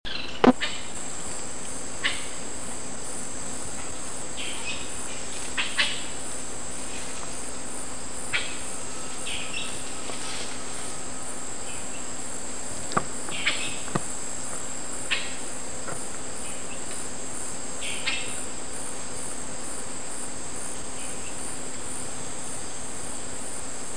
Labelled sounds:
Dark-winged Trumpeter (Psophia viridis)
- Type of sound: call
- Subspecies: dextralis
- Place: Cristalino Jungle Lodge, MT, Brazil
- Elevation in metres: 232
- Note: alarm calls from a group of 6. Cacau Trail